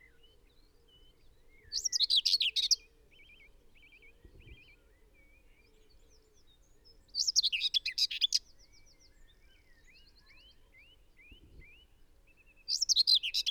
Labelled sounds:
Common Whitethroat (Curruca communis)
- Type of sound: song